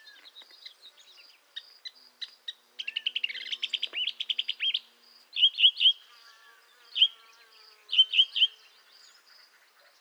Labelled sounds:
Northern Mockingbird (Mimus polyglottos)
- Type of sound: song